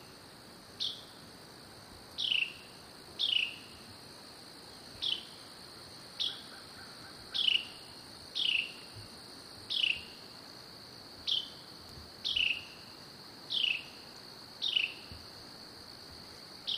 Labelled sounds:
Carolina Wren (Thryothorus ludovicianus)
- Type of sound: call